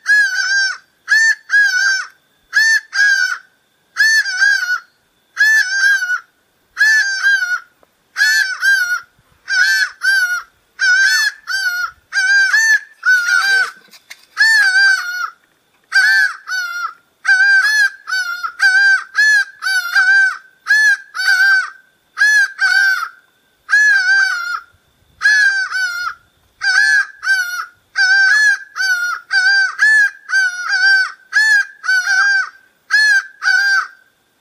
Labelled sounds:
Laughing Falcon (Herpetotheres cachinnans)
- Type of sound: song